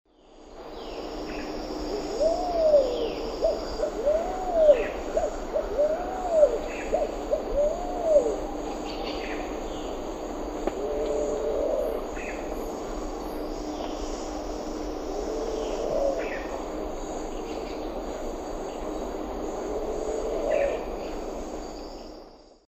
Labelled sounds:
Pale-vented Pigeon (Patagioenas cayennensis)
- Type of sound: call, song
- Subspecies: cayennensis
- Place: Sucumbíos: 'Sacha Lodge', n bank Río Napo, Ecuador
- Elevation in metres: 220